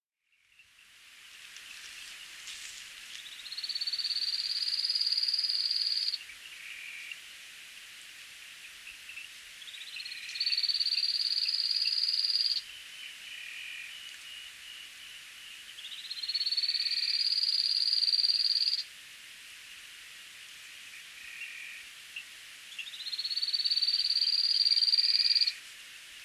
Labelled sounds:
Eye-ringed Thistletail (Asthenes palpebralis)